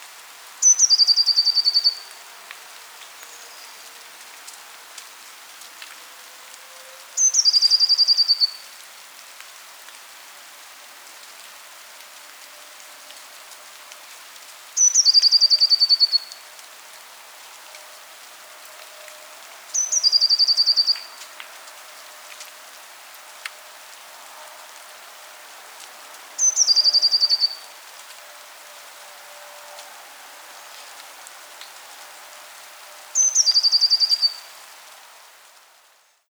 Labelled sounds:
Eurasian Blue Tit (Cyanistes caeruleus)
- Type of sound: song